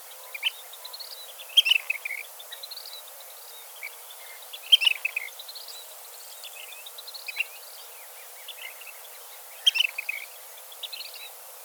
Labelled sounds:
Ash-throated Flycatcher (Myiarchus cinerascens)
- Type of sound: song